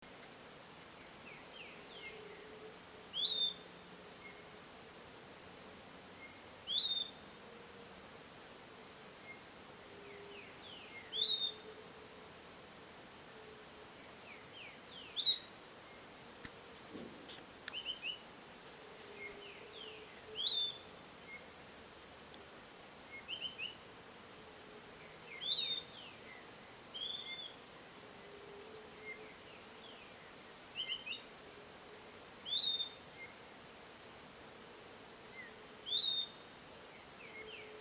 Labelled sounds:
Piratic Flycatcher (Legatus leucophaius)
- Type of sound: call
- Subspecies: leucophaius
- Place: Capanema, Capanema, Parana, Brazil
- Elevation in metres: 240
- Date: 2014-09-13 09:30